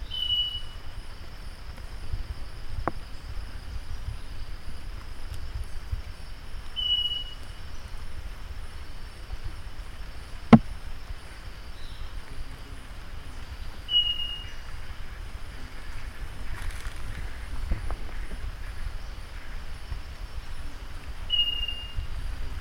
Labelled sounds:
Southern Nightingale-Wren (Microcerculus marginatus)
- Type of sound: song